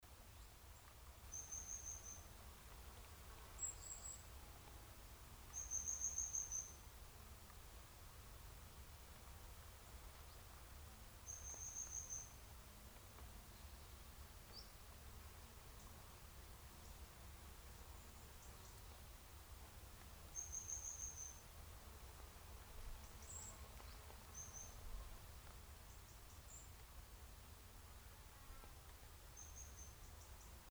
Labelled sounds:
European Crested Tit (Lophophanes cristatus)
- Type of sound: call
- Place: Córdoba, Córdoba, Andalucía, Spain
- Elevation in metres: 550
- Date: 2017-11-15
- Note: grabado en una zona mezclada de castaños y pinos